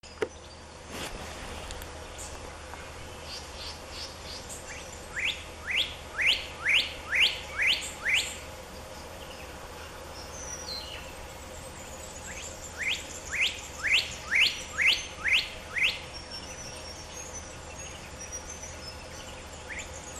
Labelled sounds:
Olive Whistler (Pachycephala olivacea)
- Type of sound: song
- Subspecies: olivacea
- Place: Tarwin Lower, Victoria, Australia
- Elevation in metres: 10
- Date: 2015-09-18 10:00
- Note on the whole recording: Unusual monotonous song